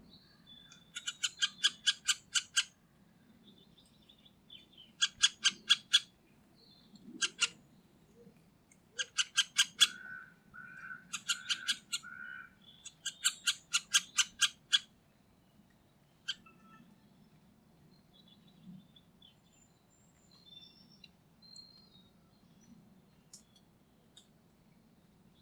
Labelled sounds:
Middle Spotted Woodpecker (Dendrocoptes medius)
- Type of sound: begging call, call
- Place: Landkreis Dahme-Spreewald (near Königs Wusterhausen), Brandenburg, Germany
- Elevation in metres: 30
- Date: 2023-06-17 08:41